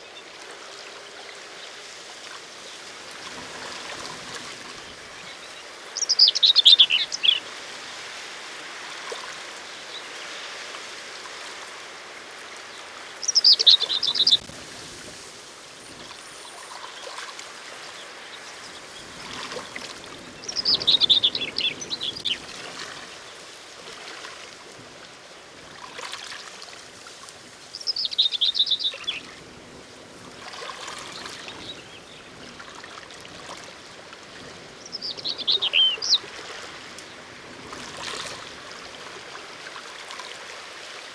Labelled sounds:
Common Whitethroat (Curruca communis)
- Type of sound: song